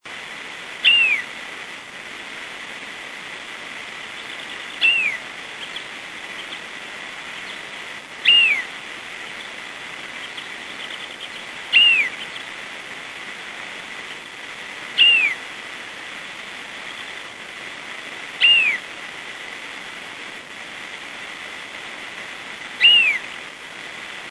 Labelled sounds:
Large Elaenia (Elaenia spectabilis)
- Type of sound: call
- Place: Porteiras, Altinho, Pernambuco, Brazil
- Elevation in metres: 460
- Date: 2005-02-06 08:42